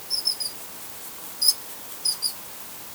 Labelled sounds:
Common Kingfisher (Alcedo atthis)
- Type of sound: call, flight call
- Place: Parc de Saint-Cloud (near Saint-Cloud), Hauts-de-Seine, Île-de-France, France
- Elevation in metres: 130
- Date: 2019-08-10 07:00